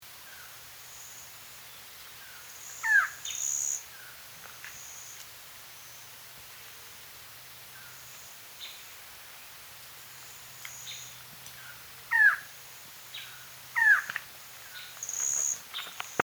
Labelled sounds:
Black-backed Antshrike (Thamnophilus melanonotus)
- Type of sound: call
- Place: Ecoparque los Besotes, Valledupar, Cesar, Colombia
- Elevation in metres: 220
- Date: 2019-10-23 06:30
- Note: About 15m away in lowland forest. Same individual as XC511537, different call